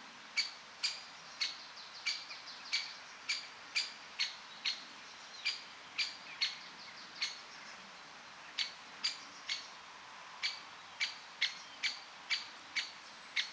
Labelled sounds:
Great Spotted Woodpecker (Dendrocopos major)
- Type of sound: call